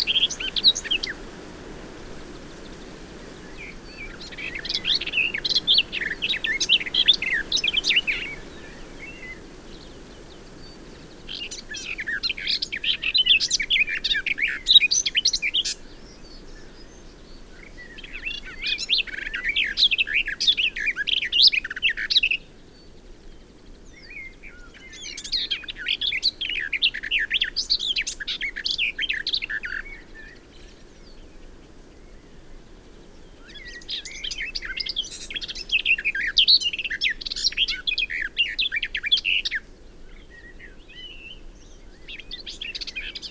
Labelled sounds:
Garden Warbler (Sylvia borin)
- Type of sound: song